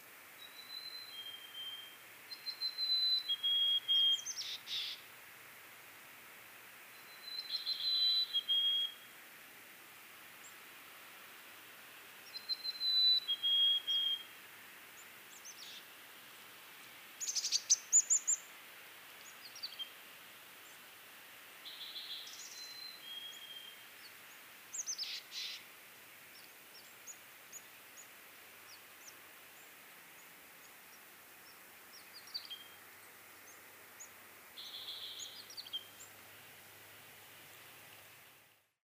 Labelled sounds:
Mountain Chickadee (Poecile gambeli)